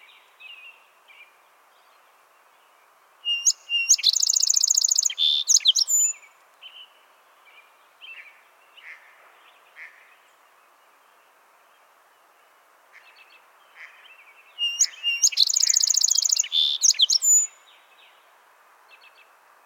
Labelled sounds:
Song Sparrow (Melospiza melodia)
- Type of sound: song